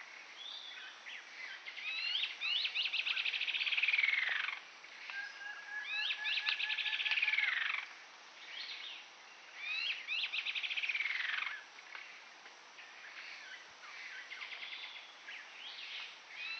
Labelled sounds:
Bluish-slate Antshrike (Thamnomanes schistogynus)